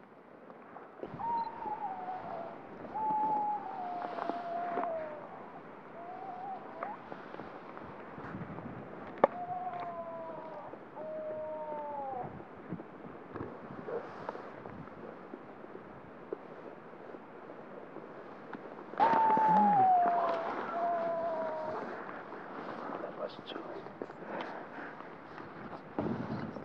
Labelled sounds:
Zino's Petrel (Pterodroma madeira)